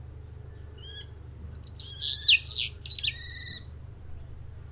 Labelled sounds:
House Bunting (Emberiza sahari)
- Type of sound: song
- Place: Hassilabied, Errachidia Province, Drâa-Tafilalet, Morocco
- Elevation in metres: 700
- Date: 2019-03-21 08:30